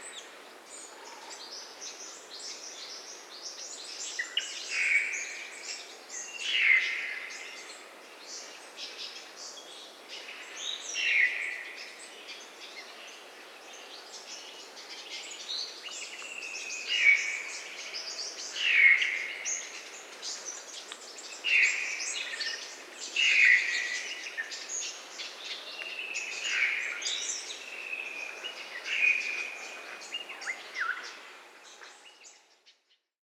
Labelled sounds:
Satin Bowerbird (Ptilonorhynchus violaceus)
- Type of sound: call